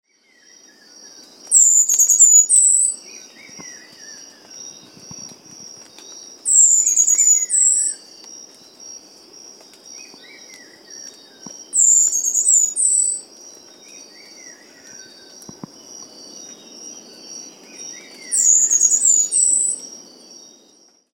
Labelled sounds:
Orange-billed Sparrow (Arremon aurantiirostris)
- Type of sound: song
- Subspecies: spectabilis
- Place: ACM Riberas del Zamora, Limón Indanza, Morona Santiago, Ecuador
- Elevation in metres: 650
- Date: 2014-01-22 16:00